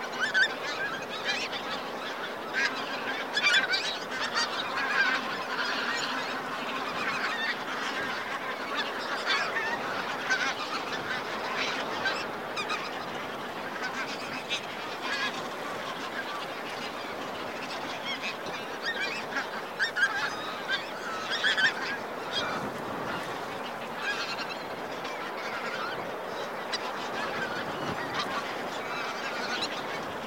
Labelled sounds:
Pink-footed Goose (Anser brachyrhynchus)
- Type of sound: call